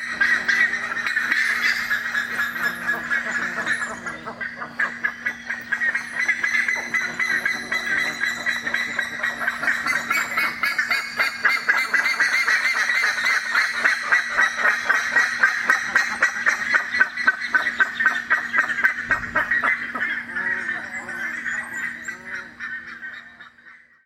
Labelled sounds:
Buff-necked Ibis (Theristicus caudatus)